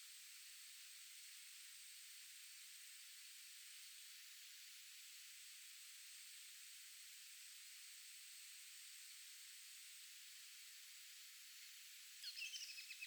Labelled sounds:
Grey-collared Becard (Pachyramphus major)
- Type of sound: call